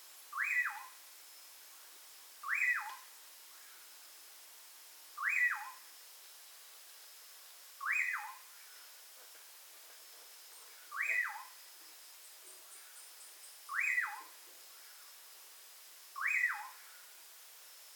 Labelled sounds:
Pauraque (Nyctidromus albicollis)
- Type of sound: song